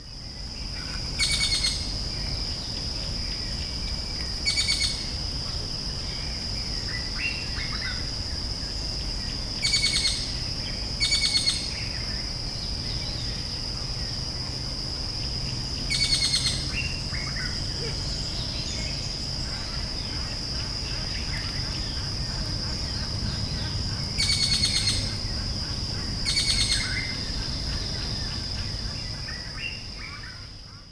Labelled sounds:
Woodland Kingfisher (Halcyon senegalensis)
- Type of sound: call
- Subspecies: senegalensis
- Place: Botanical Gardens Entebbe, Wakisso District, Uganda
- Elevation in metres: 1100
- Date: 2013-06-09 08:30